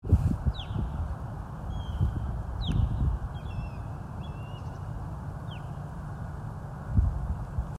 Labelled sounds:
Western Osprey (Pandion haliaetus)
- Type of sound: call
- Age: adult
- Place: Red Jacket River Front Park (near Buffalo), Erie County, New York, United States
- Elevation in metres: 180
- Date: 2022-04-29 15:44
- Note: A pair of Osprey were circling overhead. They did not seem to be moving on, although it was getting late in the day for this time of the year, and they may have been preparing to roost. Both birds can be heard calling in this recording. The closer of the two birds has a fairly consistent call; the socond bird's call was a little variable. It is possible that they may be the pair from Tifft Nature Preserve or another nearby location, but I am unsure if that is the case. Red Jacket River Front Park is located on Buffalo Creek in the portion of the city know as The Valley. It is a former industrial site that is managed by the Erie County Parks Department. The woody vegetation is predominantly Eastern Cottonwood (Populus deltoides), although White Willow (Salix alba) is also found along the shoreline. The herbaceous plants are a mix of natives along with expanses of invasive including Common Reed (Phragmites australis), Mugwort (Artemesia vulgaris), and Japanese Knotweed (Reynoutria japonica)